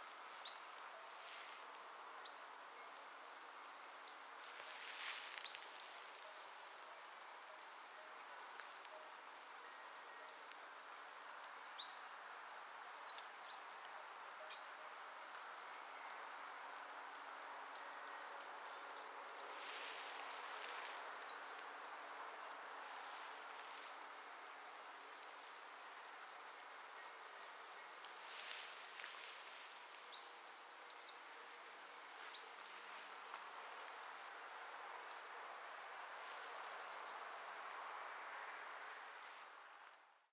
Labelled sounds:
Coal Tit (Periparus ater)
- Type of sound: call